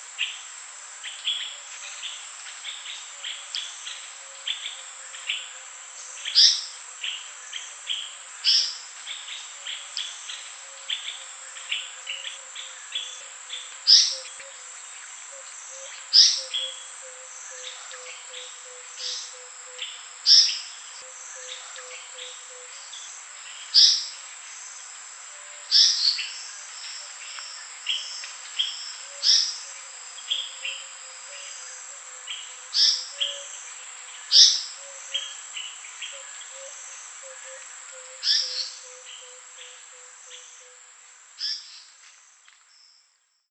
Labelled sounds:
African Paradise Flycatcher (Terpsiphone viridis)
- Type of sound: song